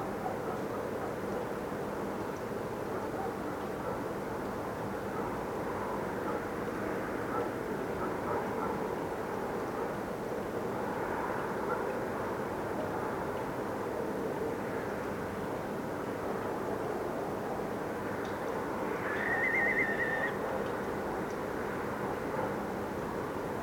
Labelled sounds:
Western Barn Owl (Tyto alba)
- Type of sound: nocturnal flight call